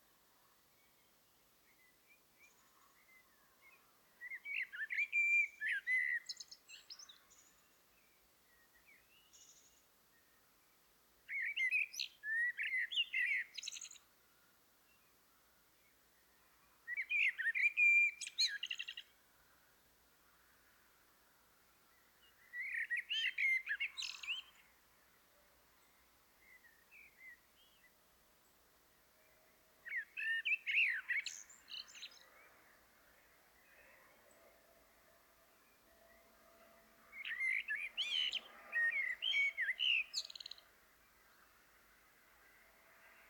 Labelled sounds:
Common Blackbird (Turdus merula)
- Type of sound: song